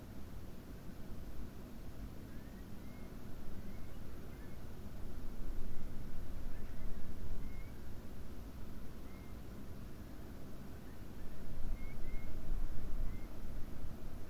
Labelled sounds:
Eurasian Curlew (Numenius arquata)
- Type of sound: call, nocturnal flight call
- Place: Region Hannover (near Uetze), Niedersachsen, Germany
- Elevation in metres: 60
- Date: 2021-04-16 02:20